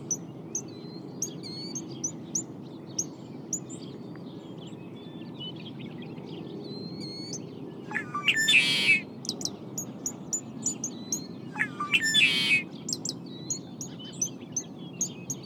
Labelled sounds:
Red-winged Blackbird (Agelaius phoeniceus)